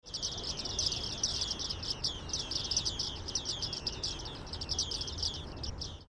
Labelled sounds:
Bearded Reedling (Panurus biarmicus)
- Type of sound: flight call
- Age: adult
- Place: Beijing, China
- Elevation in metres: 50
- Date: 2022-10-23 07:30